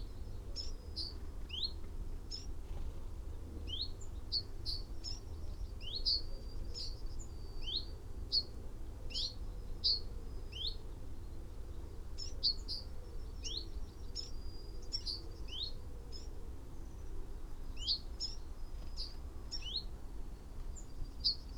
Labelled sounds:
Common Chiffchaff (Phylloscopus collybita)